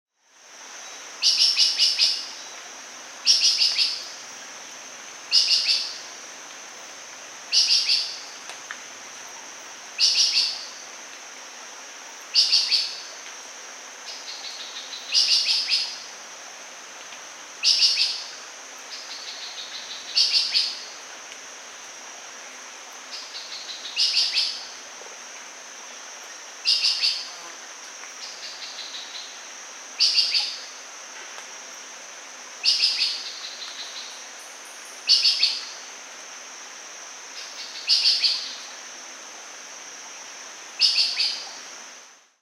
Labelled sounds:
Streaky-breasted Spiderhunter (Arachnothera affinis)
- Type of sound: call
- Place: Gunung Halimun NP, West Java, Indonesia
- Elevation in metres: 1300
- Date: 2015-02-11 09:00